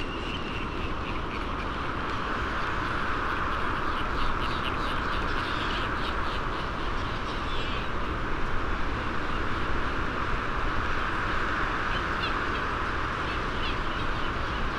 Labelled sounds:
White Tern (Gygis alba)
- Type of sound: call